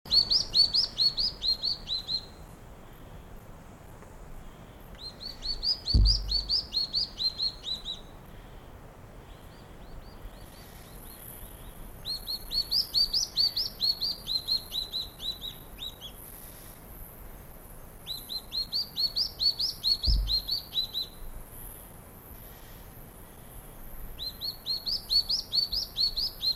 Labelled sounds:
Spot-backed Antbird (Hylophylax naevius)
- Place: Territorio Kofán, Cuenca alta de los ríos Rumiyaco y Ranchería-Maloca Taita Querubín, Colombia
- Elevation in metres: 900
- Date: 1998-09-23